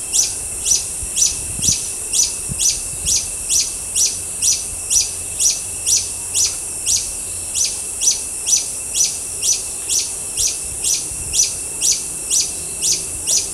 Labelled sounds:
Long-billed Hermit (Phaethornis longirostris)
- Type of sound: song